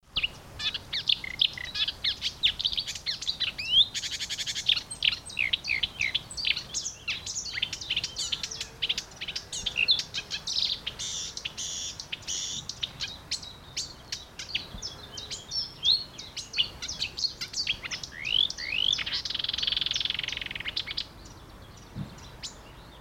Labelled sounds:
Marsh Warbler (Acrocephalus palustris)
- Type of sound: song
- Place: Kampen, Kampen, Overijssel, Netherlands
- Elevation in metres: 0
- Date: 2023-06-02 9:30